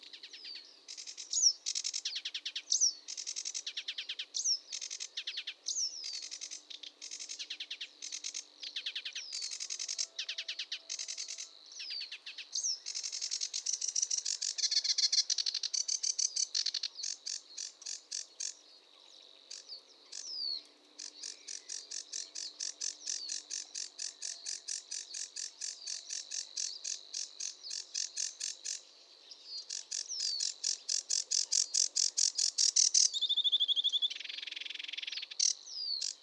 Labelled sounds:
Sedge Warbler (Acrocephalus schoenobaenus)
- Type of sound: song
- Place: Saint-Vigor-d'Ymonville, Seine-Maritime, Normandie, France
- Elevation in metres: 0
- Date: 2022-04-28 19:26
- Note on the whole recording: Tascam DR05X - Dodotronic parabole. Techno-bird